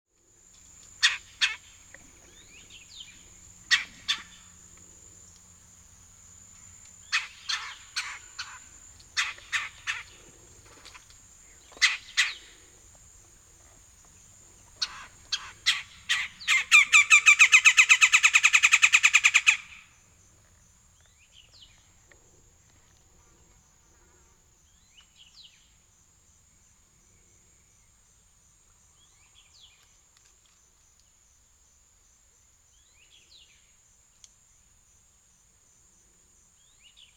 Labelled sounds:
Red-bellied Woodpecker (Melanerpes carolinus)
- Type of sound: alarm call, call
- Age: juvenile
- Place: Lucky Hammock, Homestead, Miami-Dade County, Florida, United States
- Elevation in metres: 0
- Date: 2023-09-10 09:30